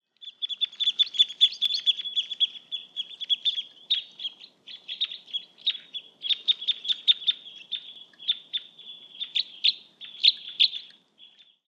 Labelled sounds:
Parrot Crossbill (Loxia pytyopsittacus)
- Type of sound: flight call
- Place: Stor-Bränntjärnmyran, Vindeln Municipality, Västerbottens län, Sweden
- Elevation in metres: 220
- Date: 2023-10-06 10:00